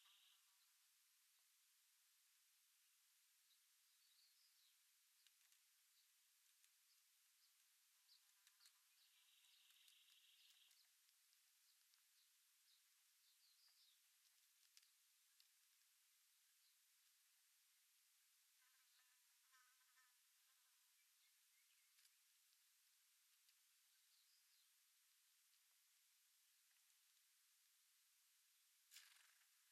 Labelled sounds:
Black-throated Grey Warbler (Setophaga nigrescens)